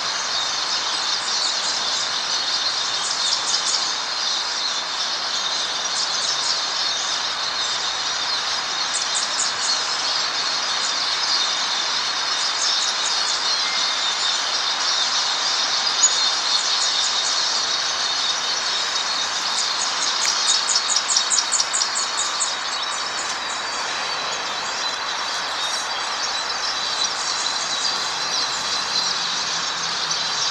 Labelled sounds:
Eurasian Siskin (Spinus spinus)
- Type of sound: call